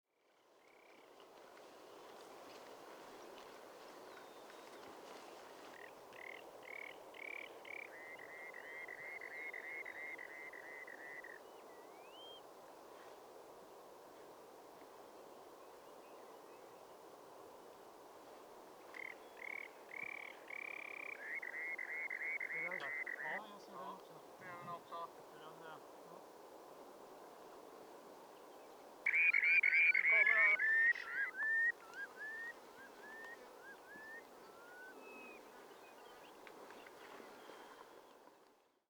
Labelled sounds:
Rock Sandpiper (Calidris ptilocnemis)
- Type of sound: song
- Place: Nome, Nome Census Area, Alaska, United States
- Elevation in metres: 0
- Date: 2017-06-07 06:11